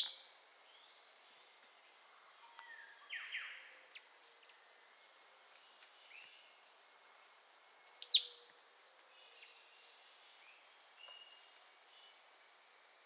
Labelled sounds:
Black-throated Antbird (Myrmophylax atrothorax)